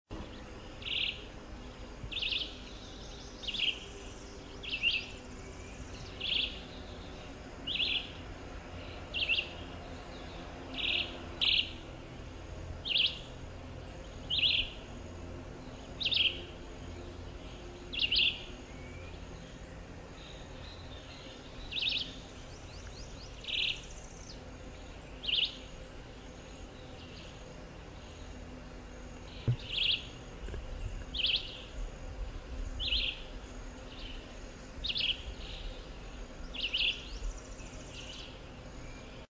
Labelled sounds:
Chivi Vireo (Vireo chivi)
- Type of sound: song
- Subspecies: chivi
- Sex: female, male
- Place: Cruce Arroyo Piray-guazú, San Pedro, Misiónes, Argentina
- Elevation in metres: 380
- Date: 1984-10-16 09:30
- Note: Songs of a vireo of unknown sex. Recorded in the gallery forest of arroyo Piray-guazú